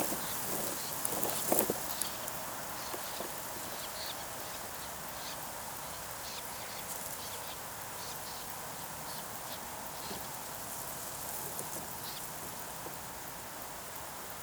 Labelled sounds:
Common Snipe (Gallinago gallinago)
- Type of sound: flight call, nocturnal flight call
- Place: Gif-sur-Yvette, Essonne, Île-de-France, France
- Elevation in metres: 60
- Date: 2020-12-01 17:30